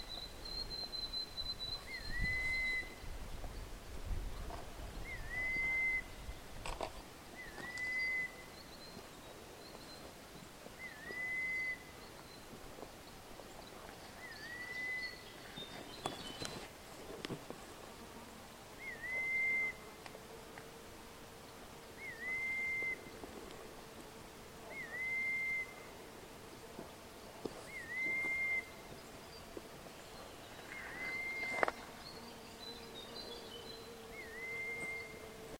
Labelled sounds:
Fan-tailed Cuckoo (Cacomantis flabelliformis)
- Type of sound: alarm call